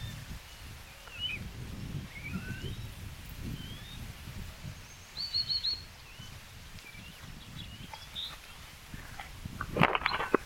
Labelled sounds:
Blyth's Reed Warbler (Acrocephalus dumetorum)